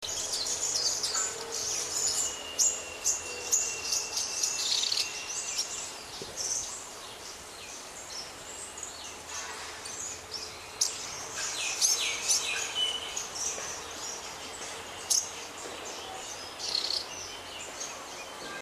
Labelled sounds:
Seychelles Sunbird (Cinnyris dussumieri)
- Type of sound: song
- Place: Baie Beau Vallon, Mahe, Seychelles
- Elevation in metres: 5
- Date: 2012-04-20
- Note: Female calling. Male nearby. In park woodland near beach. Very common